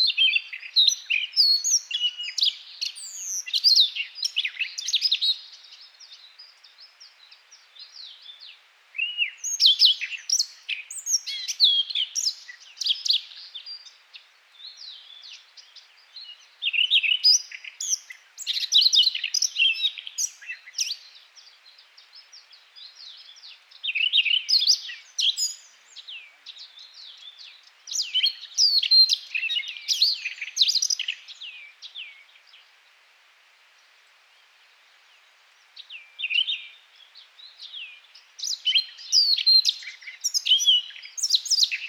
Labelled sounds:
Siberian Rubythroat (Calliope calliope)
- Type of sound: song